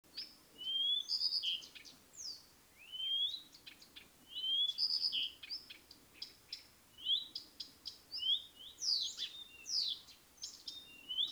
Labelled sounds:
Blyth's Reed Warbler (Acrocephalus dumetorum)
- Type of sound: song
- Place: Neretas pagasts, Nereta Municipality, Latvia
- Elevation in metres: 100
- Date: 2017-07-06 00:43
- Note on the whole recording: Two males sing synchronously